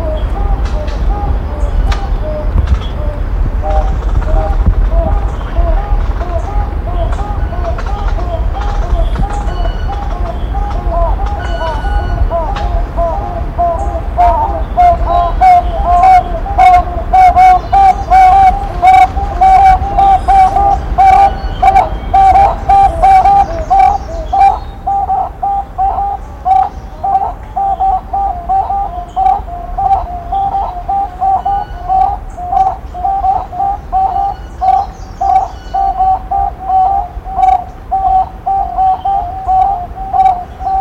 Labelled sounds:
Toucan Barbet (Semnornis ramphastinus)